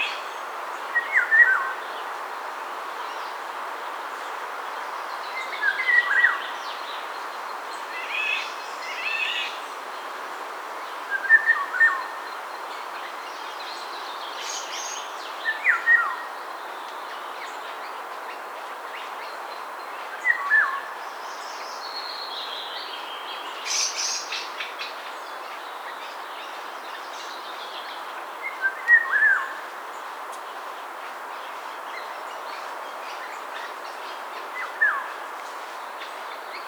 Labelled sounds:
Eurasian Golden Oriole (Oriolus oriolus)